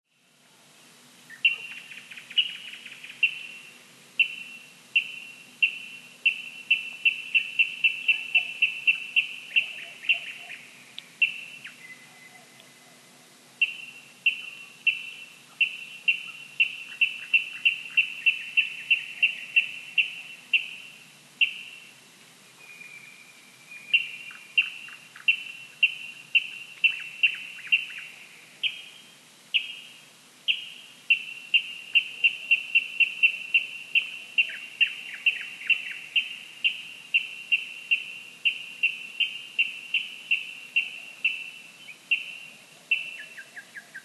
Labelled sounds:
Water Rail (Rallus aquaticus)
- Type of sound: song
- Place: Engures ezers, Latvia
- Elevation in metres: 0
- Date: 2015-05-27 23:45
- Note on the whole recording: Recorded from webcam Bittern (Lielais dumpis), Lake Engure (N), Latvia